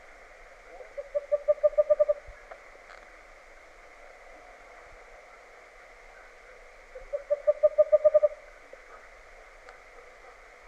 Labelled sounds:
Western Screech Owl (Megascops kennicottii)